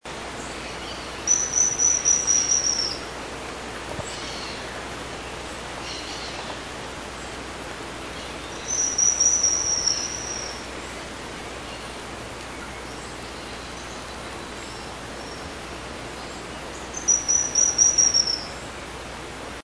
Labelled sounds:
Ochraceous Piculet (Picumnus limae)
- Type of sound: song
- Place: Serra de Baturité, Ceará, Brazil
- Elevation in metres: 750
- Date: 2006-12-06